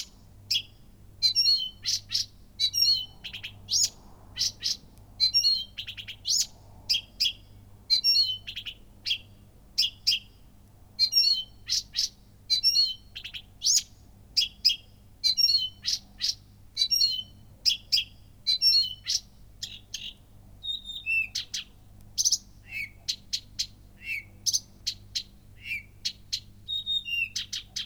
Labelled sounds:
Blyth's Reed Warbler (Acrocephalus dumetorum)